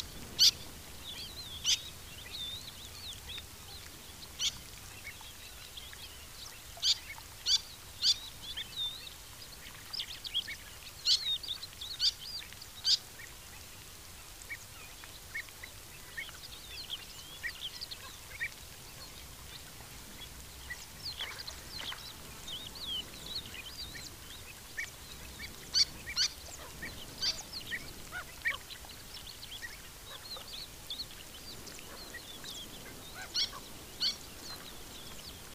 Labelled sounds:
Little Tern (Sternula albifrons)
- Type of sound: flight call